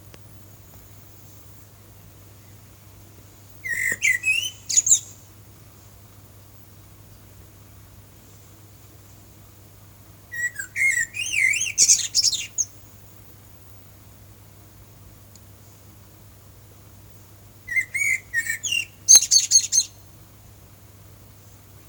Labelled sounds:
Common Blackbird (Turdus merula)
- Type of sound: song